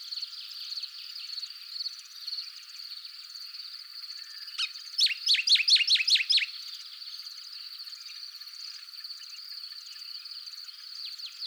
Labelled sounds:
Canyon Towhee (Melozone fusca)
- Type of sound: song